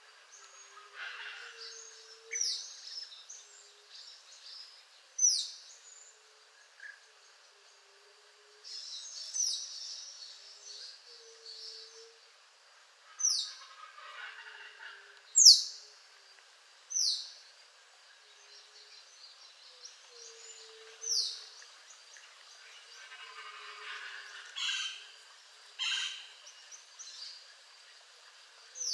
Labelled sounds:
Rose-throated Becard (Pachyramphus aglaiae)
- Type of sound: call